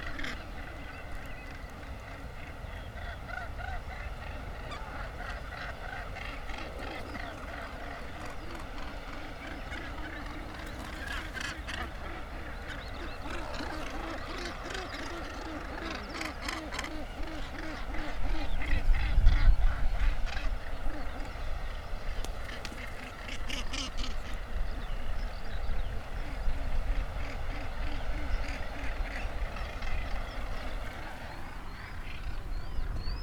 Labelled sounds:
Northern Gannet (Morus bassanus)